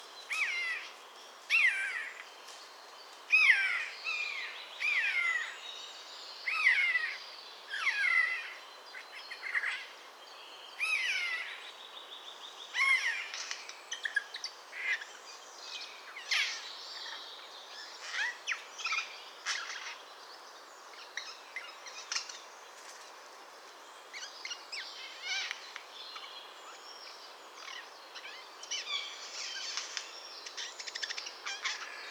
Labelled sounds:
Eurasian Jay (Garrulus glandarius)
- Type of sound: call, mimicry/imitation, song
- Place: Versailles, Yvelines, Île-de-France, France
- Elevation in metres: 130
- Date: 2020-04-04 07:00